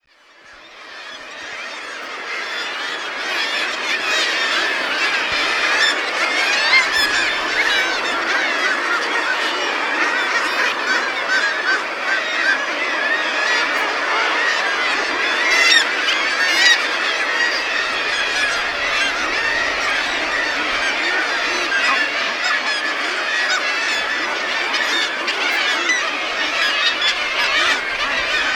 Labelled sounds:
Black-legged Kittiwake (Rissa tridactyla)
- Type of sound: call, song
- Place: Hornøya, Vardø kommune, Finnmark, Norway
- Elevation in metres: 0
- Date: 2019-03-21 11:30
- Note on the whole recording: Calls at colony